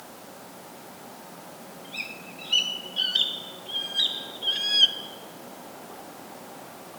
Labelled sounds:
Tawny Owl (Strix aluco)
- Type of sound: call
- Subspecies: aluco
- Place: Ertvelde, Oost-Vlaanderen, Vlaams Gewest, Belgium
- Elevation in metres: 10
- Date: 2022-09-02 01:00